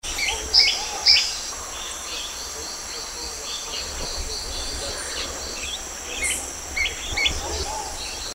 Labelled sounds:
Yellow Tyrannulet (Capsiempis flaveola)
- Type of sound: call
- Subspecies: semiflava
- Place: Las Esquinas Rainforest Lodge, Puntarenas, Costa Rica
- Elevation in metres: 100
- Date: 2012-07-04